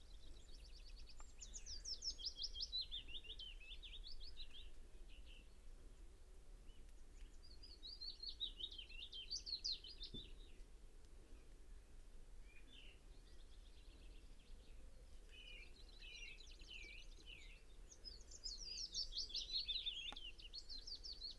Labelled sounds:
Willow Warbler (Phylloscopus trochilus)
- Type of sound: song
- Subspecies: trochilus
- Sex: male
- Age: adult
- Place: Ryedale District, (near Weaverthorpe), North Yorkshire, England, United Kingdom
- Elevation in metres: 90
- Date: 2020-05-28 07:05